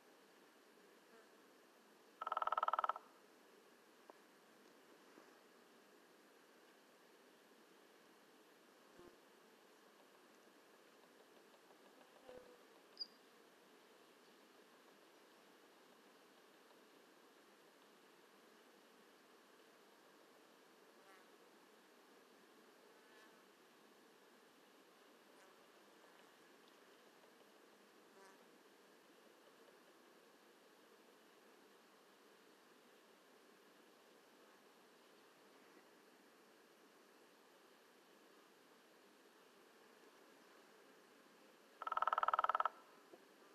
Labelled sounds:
Nuttall's Woodpecker (Dryobates nuttallii)